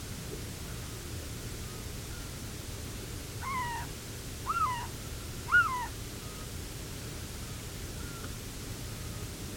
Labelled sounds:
Great Spotted Cuckoo (Clamator glandarius)
- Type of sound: nocturnal flight call
- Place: Hyères, Var, Provence-Alpes-Côte d'Azur, France
- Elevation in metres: 0
- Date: 2020-04-10 03:43